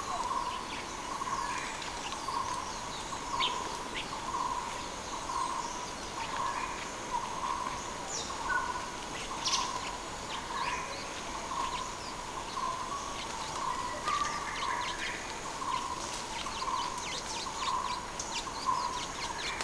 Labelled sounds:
Blue-winged Minla (Actinodura cyanouroptera)
- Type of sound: call